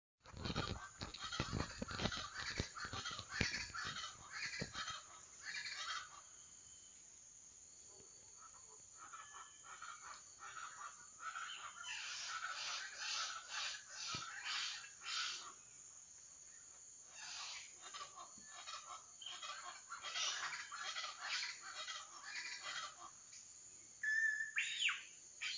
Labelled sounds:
Speckled Chachalaca (Ortalis guttata)
- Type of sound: song
- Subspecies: guttata
- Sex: female, male
- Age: adult, juvenile
- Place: Leticia, Amazonas, Colombia
- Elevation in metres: 100
- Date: 2022-09-04 16:00
- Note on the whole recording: Se encontró un grupo de esta especie (30 individuos aprox.), forrajeando en el bosque en torno a los cultivos (Chagra), muy cerca a las viviendas (Maloca Pijachi km 22 - Río Tacana); en la zona rural de la ciudad de Leticia, Amazonas